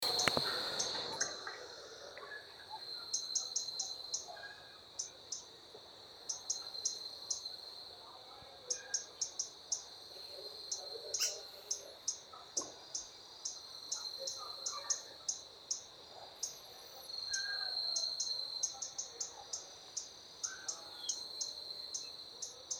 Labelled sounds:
Slaty-blue Flycatcher (Ficedula tricolor)
- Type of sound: call
- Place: Dehradun, Dehradun, Uttarakhand, India
- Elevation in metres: 600
- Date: 2014-10-31 17:30